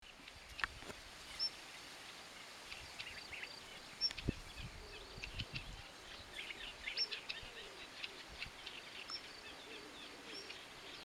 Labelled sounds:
Bluethroat (Luscinia svecica)
- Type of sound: call
- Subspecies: cyanecula
- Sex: male
- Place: Toky, Pidvolochys'kyi district, Ternopil's'ka oblast, Ukraine
- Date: 2018-05-27 20:00